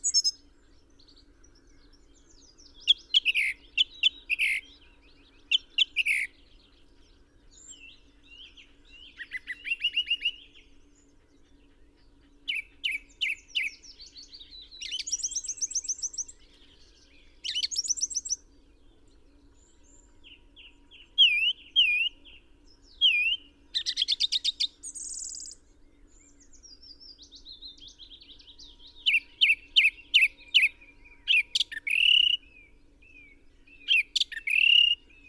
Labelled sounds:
Song Thrush (Turdus philomelos)
- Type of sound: song